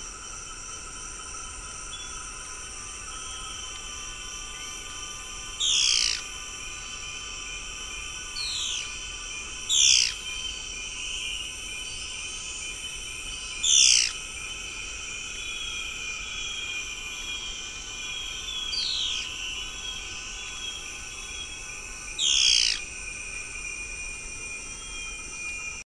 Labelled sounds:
Black-spotted Bare-eye (Phlegopsis nigromaculata)
- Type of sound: call